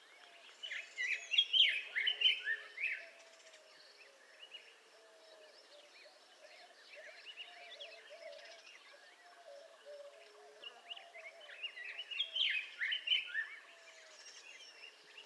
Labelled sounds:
Yellow Grosbeak (Pheucticus chrysopeplus)
- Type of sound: song